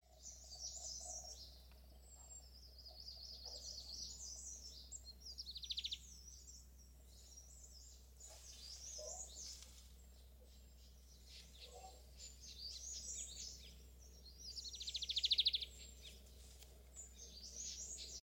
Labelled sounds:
Grey Bush Chat (Saxicola ferreus)
- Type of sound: song
- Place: Mukteshwar, Nainital, Uttarakhand, India
- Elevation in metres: 2300
- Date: 2018-04-21 06:30